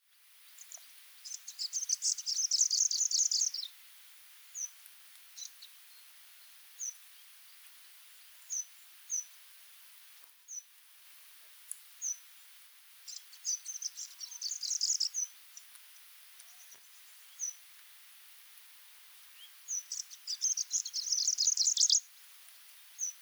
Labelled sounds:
Grey-breasted Prinia (Prinia hodgsonii)
- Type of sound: call, song
- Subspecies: erro
- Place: Ban Na Khouay, Vientiane Prefecture, Laos
- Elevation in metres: 170
- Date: 2020-04-04 07:00
- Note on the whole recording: presumable ssp. erro in this location